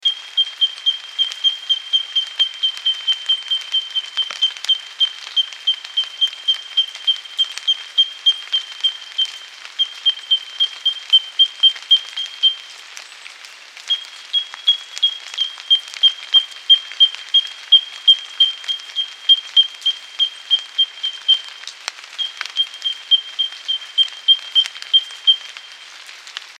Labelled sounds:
White-throated Treecreeper (Cormobates leucophaea)
- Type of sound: call
- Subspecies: leucophaea
- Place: Sherbrooke Forest, Belgrave, Victoria, Australia
- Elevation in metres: 380
- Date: 2015-10-12 08:29